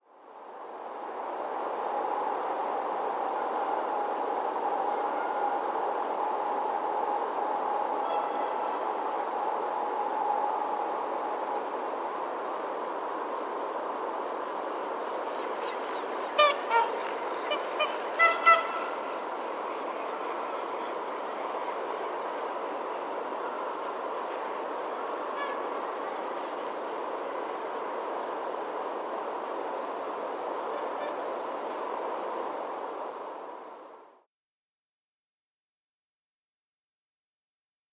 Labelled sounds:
Whooper Swan (Cygnus cygnus)
- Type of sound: nocturnal flight call
- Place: Stockholm, Stockholm Municipality, Stockholms län, Sweden
- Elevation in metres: 40
- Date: 2021-03-22 21:30